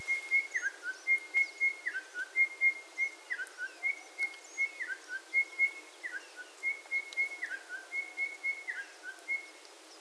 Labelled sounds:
Rüppell's Robin-Chat (Cossypha semirufa)
- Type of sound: song
- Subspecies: intercedens
- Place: Gatamaiyu Forest Reserve, Kiambu County, Kenya
- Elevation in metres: 2300
- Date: 2023-03-08 08:09
- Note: Bird singing at the edge of montane forest. Local guide believes it to be a song of the Black-throated Apalis. This species was seen at the spot but so was Ruppell's Robin-Chat and a number of other species. There does appear to be a hint of this song at the end of the more usual song recorded nearby a little later the same morning (XC785080). Recording amplified and noise below 300 kHz removed using Audacity. Thank you to James Bradley for assistance with the identification